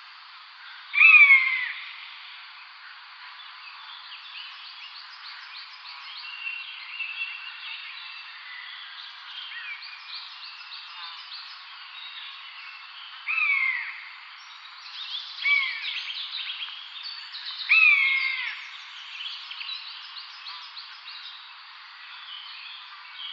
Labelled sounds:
Common Buzzard (Buteo buteo)
- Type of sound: flight call